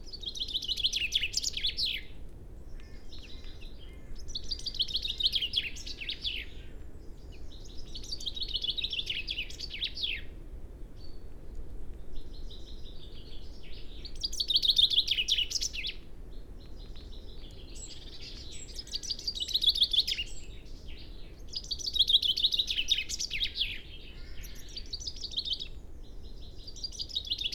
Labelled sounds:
Common Chaffinch (Fringilla coelebs)